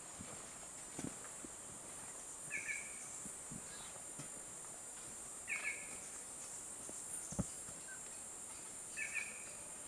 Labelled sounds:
Black-chested Jay (Cyanocorax affinis)
- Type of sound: call
- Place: Colosó, Sucre, Colombia
- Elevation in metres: 160
- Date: 2017-02-16 11:15
- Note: Gallery forest habitat